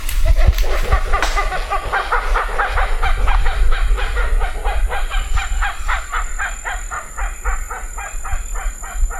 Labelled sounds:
Blyth's Hornbill (Rhyticeros plicatus)
- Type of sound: alarm call
- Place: SW Asitaipa, Autonomous Region of Bougainville, Papua New Guinea
- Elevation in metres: 341
- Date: 2022-11-11 09:12